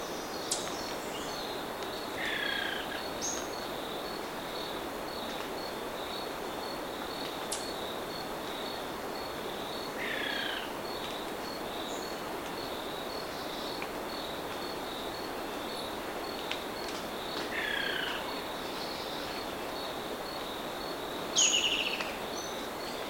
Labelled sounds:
Multicolored Tanager (Chlorochrysa nitidissima)
- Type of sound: flight call, song
- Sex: male
- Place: Parque Regional Barbas-Bremen, Filandia, Quindio. Sector Barbas, Colombia
- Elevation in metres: 1800
- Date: 2009-06-19 07:00
- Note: Ref: PNR Barbas 004B 1636. Bosque montano bajo. Vocalización Natural. Grabaciones realizadas junto con Pedro Jose Cardona Camacho